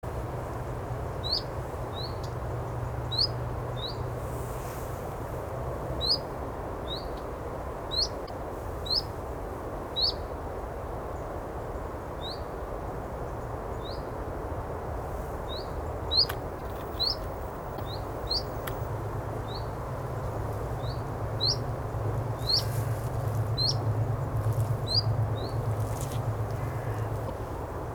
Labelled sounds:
Common Chiffchaff (Phylloscopus collybita)
- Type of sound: call
- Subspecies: abietinus
- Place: Cheboksary, gorod Cheboksary, Республика Чувашская - Чувашия, Russian Federation
- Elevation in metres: 190
- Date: 2013-10-07 08:30
- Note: two species overlap between